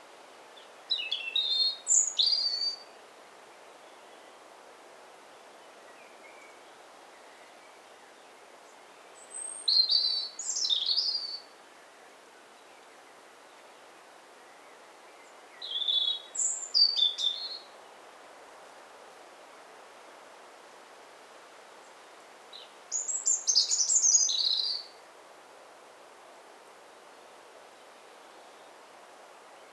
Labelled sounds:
European Robin (Erithacus rubecula)
- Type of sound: song